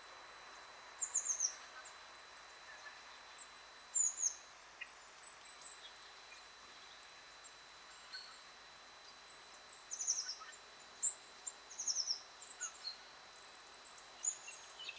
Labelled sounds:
Greater White-fronted Goose (Anser albifrons)
- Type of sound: call, flight call
- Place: Hov, Uppsala, Uppsala län, Sweden
- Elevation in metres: 30
- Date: 2019-10-16 13:30